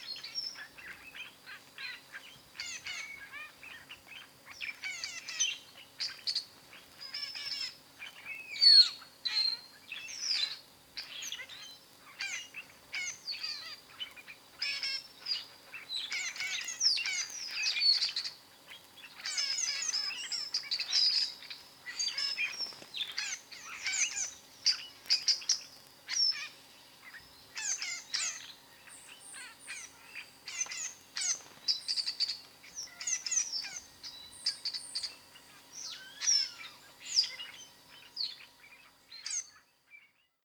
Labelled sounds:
Apo Myna (Goodfellowia miranda)